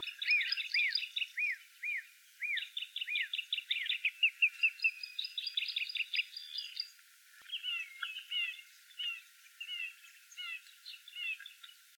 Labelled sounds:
Black-backed Puffback (Dryoscopus cubla)
- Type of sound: call
- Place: City of Matlosana, Southern DC, North West, South Africa
- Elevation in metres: 1400
- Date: 2020-09-22 15:30
- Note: Bird calling from well-wooded koppie